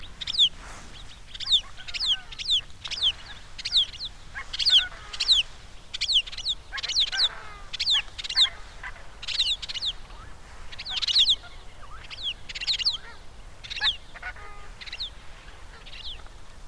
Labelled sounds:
Brown-and-yellow Marshbird (Pseudoleistes virescens)
- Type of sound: song
- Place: Taim area, Rio Grande do Sul, Brazil
- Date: 2005-08-07 11:00
- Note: ID certainty 100%. (Archiv. tape 381 side B track 30 seq. A)